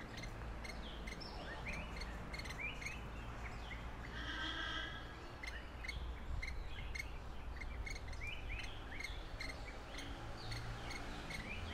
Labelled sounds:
Palani Laughingthrush (Montecincla fairbanki)
- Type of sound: call